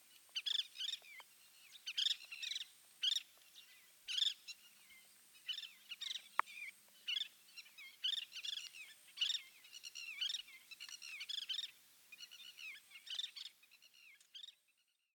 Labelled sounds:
Collared Pratincole (Glareola pratincola)